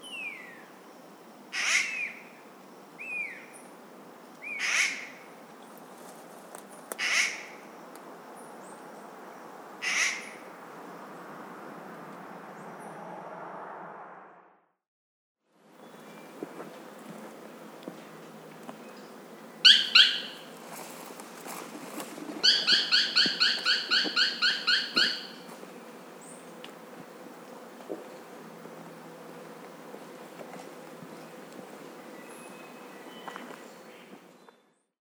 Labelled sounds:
Azure-hooded Jay (Cyanolyca cucullata)
- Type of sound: call